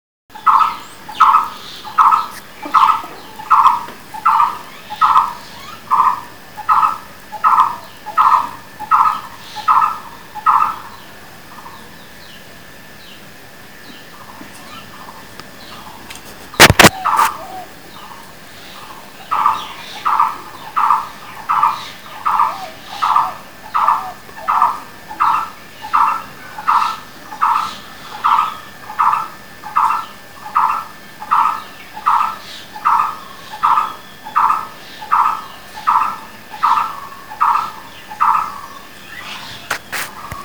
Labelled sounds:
Lineated Barbet (Psilopogon lineatus)
- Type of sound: song
- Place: Mangaldoi, Darrang, Assam, India
- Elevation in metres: 60
- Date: 2019-03-03 15:30
- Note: The bird makes different calls in summer. This is most common